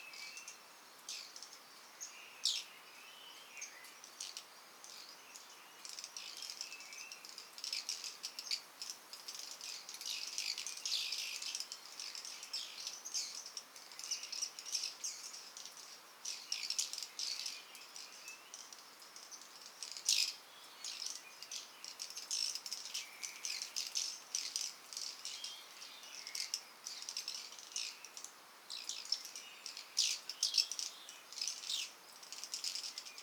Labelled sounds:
Mascarene Swiftlet (Aerodramus francicus)